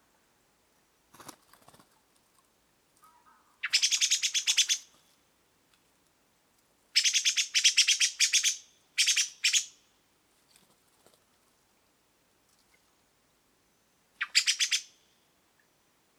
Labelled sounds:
Song Thrush (Turdus philomelos)
- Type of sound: call